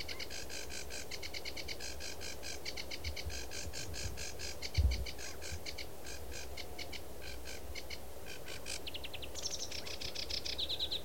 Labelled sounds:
Sedge Warbler (Acrocephalus schoenobaenus)
- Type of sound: song